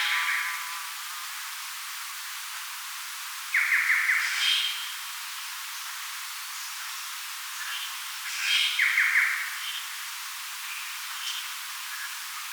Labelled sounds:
Black-fronted Bushshrike (Chlorophoneus nigrifrons)
- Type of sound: call
- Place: Nyamigado camp (and day trips from here), Mafwemiro forest, Mpwapwa, Dodoma Region, Tanzania
- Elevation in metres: 1996
- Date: 2019-06-21 14:56